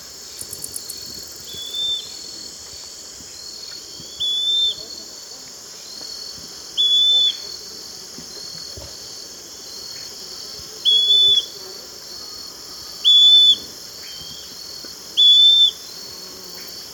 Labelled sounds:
Western Wood Pewee (Contopus sordidulus)
- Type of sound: call
- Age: adult
- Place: Plataforma, San Martin, Peru
- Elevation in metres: 1600
- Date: 2022-11-08 17:00